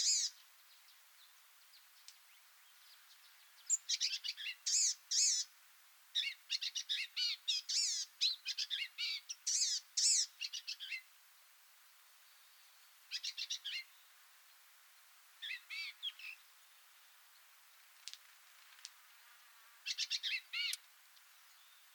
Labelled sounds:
Blue-grey Gnatcatcher (Polioptila caerulea)
- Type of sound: song